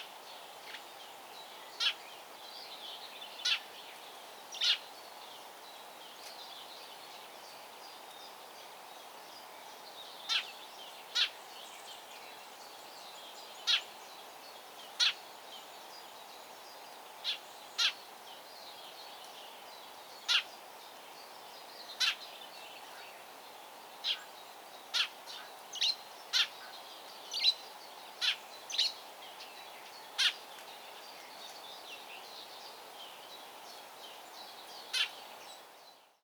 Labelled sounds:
Eurasian Tree Sparrow (Passer montanus)
- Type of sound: call